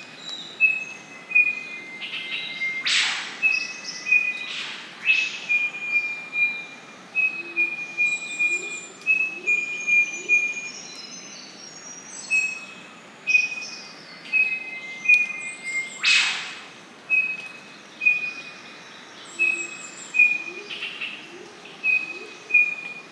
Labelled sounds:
Grey-headed Robin (Heteromyias cinereifrons)